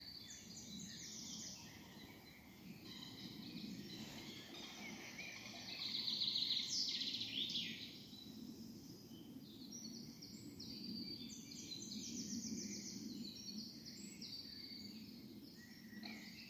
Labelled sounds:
Common Moorhen (Gallinula chloropus)
- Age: adult
- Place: Kungliga nationalstadsparken (near Stockholm), Stockholm Municipality, Stockholms län, Sweden
- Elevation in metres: 10
- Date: 2022-05-29 06:00